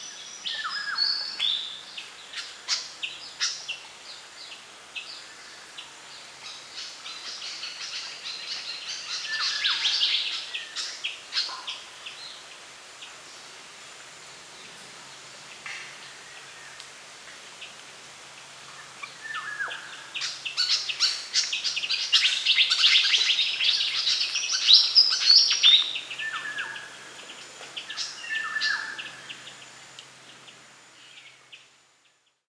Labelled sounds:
Malaysian Pied Fantail (Rhipidura javanica)
- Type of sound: song